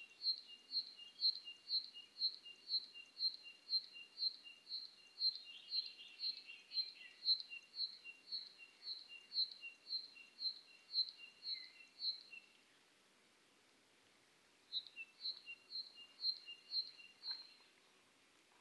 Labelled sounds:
Forest Wagtail (Dendronanthus indicus)
- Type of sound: song